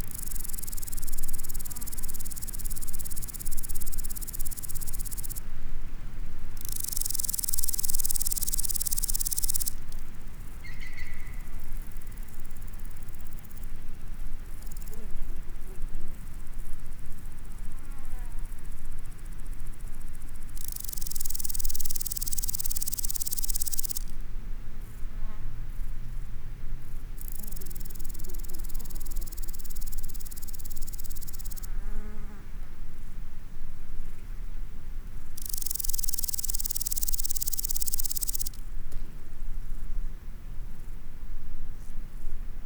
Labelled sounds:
Woodland Grasshopper (Omocestus rufipes)
- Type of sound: calling song